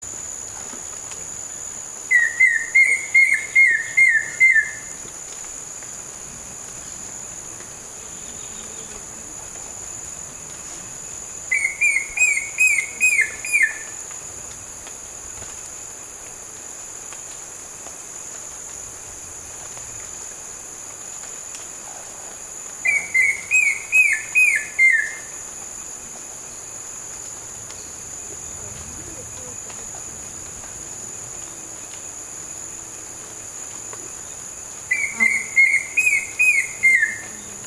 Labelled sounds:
White-shouldered Antbird (Percnostola melanoceps)
- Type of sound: song
- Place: Miraflores, Piamonte, Cauca, Colombia
- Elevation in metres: 300
- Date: 2016-08-08 14:30